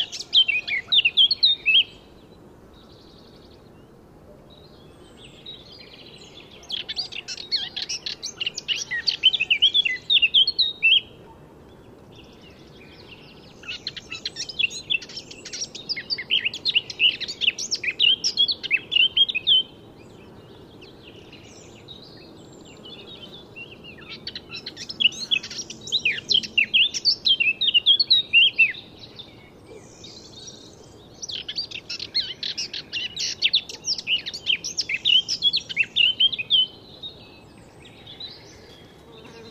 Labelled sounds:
Eurasian Blackcap (Sylvia atricapilla)
- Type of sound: song